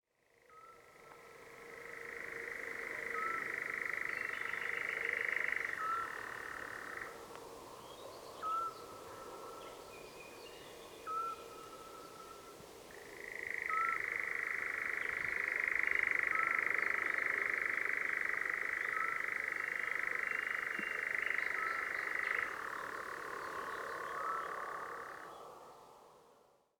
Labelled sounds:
European Nightjar (Caprimulgus europaeus)
- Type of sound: song
- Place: Arrondissement de Gap (near Chorges), Hautes-Alpes, Provence-Alpes-Côte d'Azur, France
- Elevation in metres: 1000
- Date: 2023-05-05 05:30